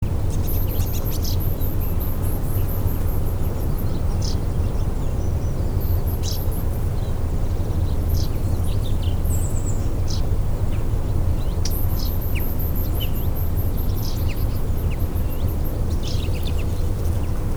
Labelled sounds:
Eurasian Blue Tit (Cyanistes caeruleus)
- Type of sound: call
- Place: Novocheboksarsk, gorod Novocheboksarsk, Chuvashia, Russian Federation
- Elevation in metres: 80
- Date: 2014-08-02 08:00